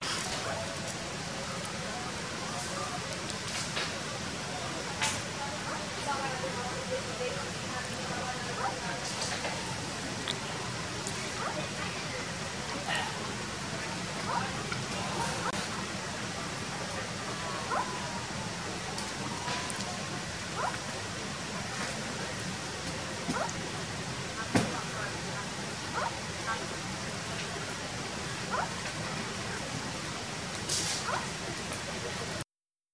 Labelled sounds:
Indian Scops Owl (Otus bakkamoena)
- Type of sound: call
- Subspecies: marathae
- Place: Uttar Dinajpur (near Bhattagidighi), Malda Division, West Bengal, India
- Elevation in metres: 30
- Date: 2023-02-18 06:42